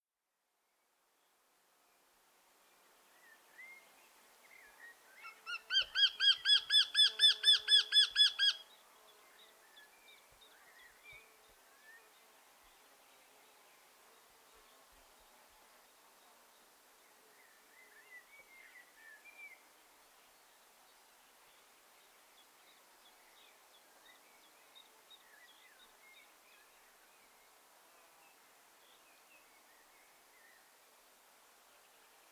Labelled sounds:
Eurasian Wryneck (Jynx torquilla)
- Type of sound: song
- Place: Kassari, Hiiumaa vald, Hiiu maakond, Estonia
- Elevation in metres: 10
- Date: 2019-05-09 06:00